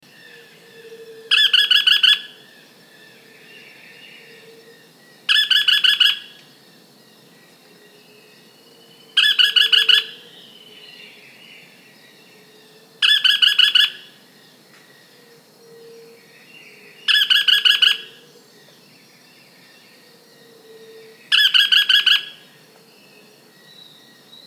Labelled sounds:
White-eyed Foliage-gleaner (Automolus leucophthalmus)
- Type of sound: song
- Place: Parque Estadual Mata dos Godoy, Londrina - PR, Brazil
- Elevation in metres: 650
- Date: 2014-06-26 08:30